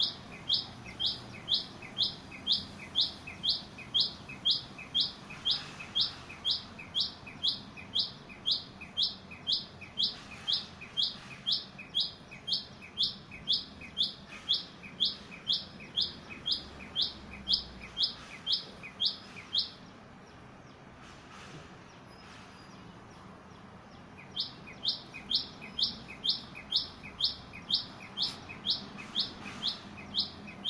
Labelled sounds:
Common Tailorbird (Orthotomus sutorius)